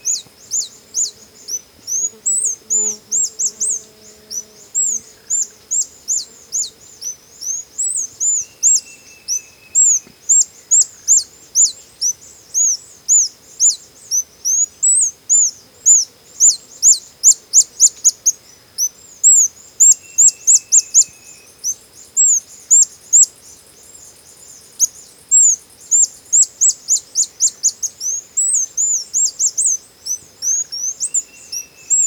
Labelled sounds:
Reddish Hermit (Phaethornis ruber)
- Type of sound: song